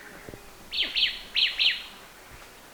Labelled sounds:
Evergreen Forest Warbler (Bradypterus lopezi)
- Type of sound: song
- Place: Suni camp, Chita Forest, southern Udzungwa Scarp, Tanzania
- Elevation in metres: 1502
- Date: 2019-07-08 16:54